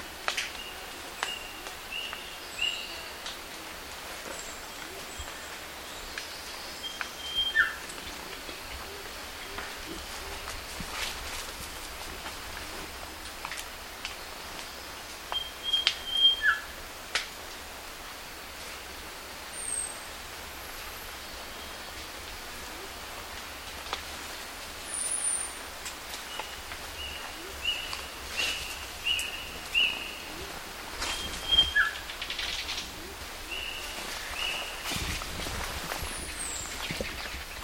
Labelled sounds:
Sulphur-vented Whistler (Pachycephala sulfuriventer)
- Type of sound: song